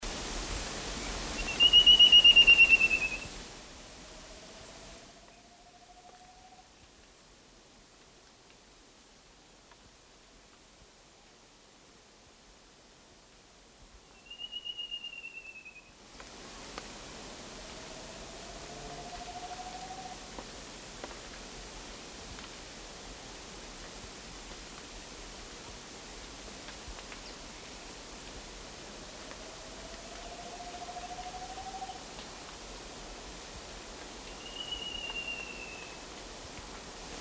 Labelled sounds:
Slaty-crowned Antpitta (Grallaricula nana)
- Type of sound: song
- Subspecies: nana
- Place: Finca Yerbabuenal (sobre Toche), canon del rio Toche, Tolima, Colombia
- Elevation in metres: 2400
- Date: 1998-06-23 11:23
- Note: Too Grallaria squamigera